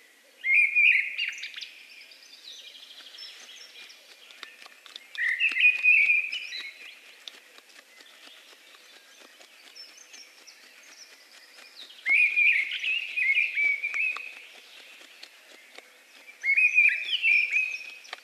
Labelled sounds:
Mistle Thrush (Turdus viscivorus)
- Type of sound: song